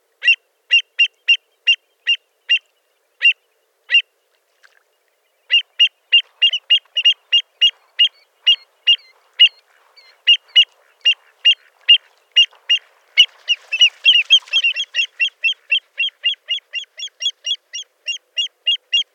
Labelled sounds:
American Avocet (Recurvirostra americana)
- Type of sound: call